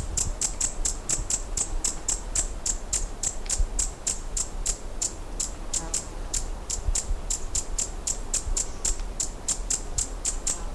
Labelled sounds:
Speckled Hummingbird (Adelomyia melanogenys)
- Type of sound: call